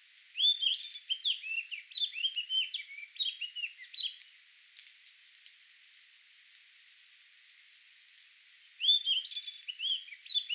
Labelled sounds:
Green-backed Flycatcher (Ficedula elisae)
- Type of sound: song